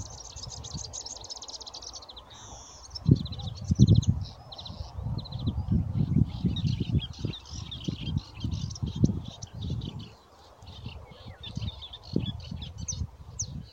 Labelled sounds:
Marsh Warbler (Acrocephalus palustris)
- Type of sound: song